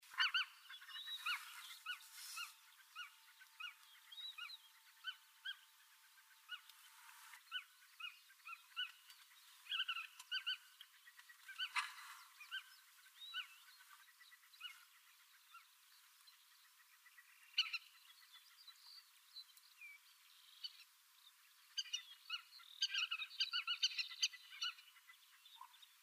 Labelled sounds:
Collared Pratincole (Glareola pratincola)
- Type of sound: call
- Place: La Serena, Spain
- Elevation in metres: 465
- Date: 2012-04-26 16:00